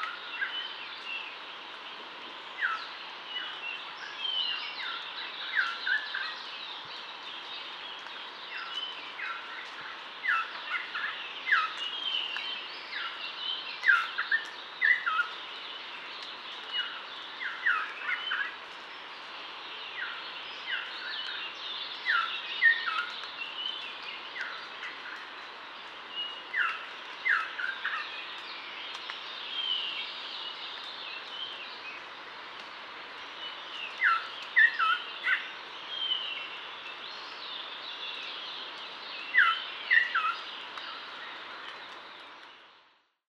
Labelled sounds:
Stripe-faced Greenbul (Arizelocichla striifacies)
- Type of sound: song
- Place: Magamba forest reserve, Tanga, Tanzania
- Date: 2019-11-02 05:45